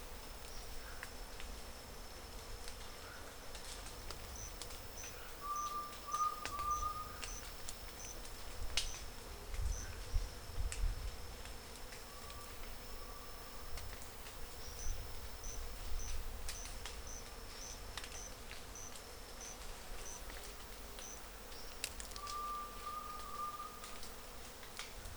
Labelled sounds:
Undulated Tinamou (Crypturellus undulatus)
- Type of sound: song